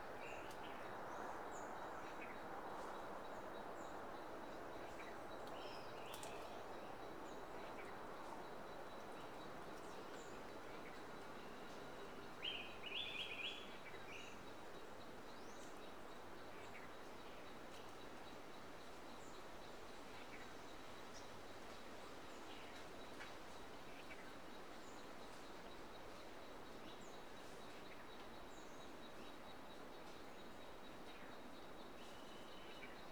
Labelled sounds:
Araripe Manakin (Antilophia bokermanni)
- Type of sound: song